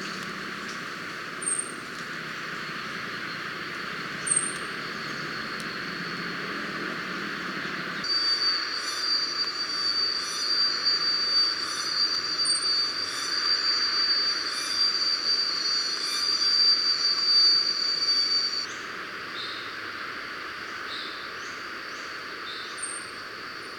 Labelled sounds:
Bornean Stubtail (Urosphena whiteheadi)